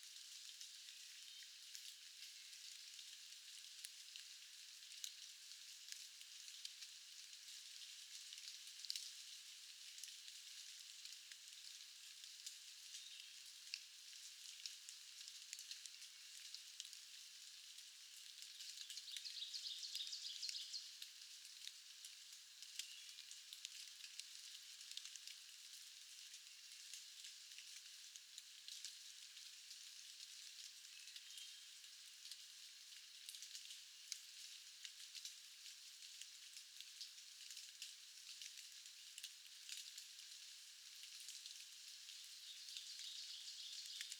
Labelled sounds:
Ovenbird (Seiurus aurocapilla)
- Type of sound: song